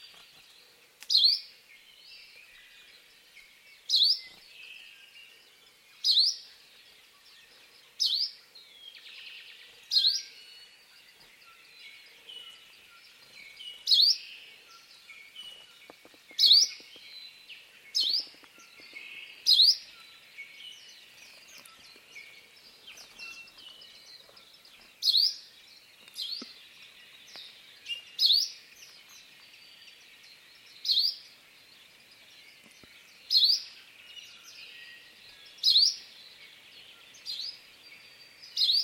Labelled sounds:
Hawaii Akepa (Loxops coccineus)
- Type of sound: call